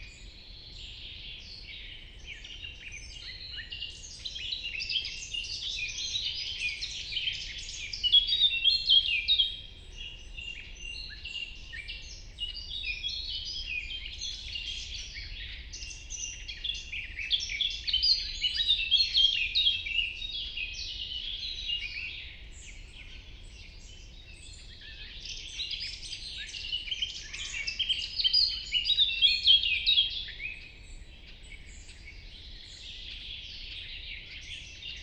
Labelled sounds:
Eurasian Blackcap (Sylvia atricapilla)
- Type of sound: song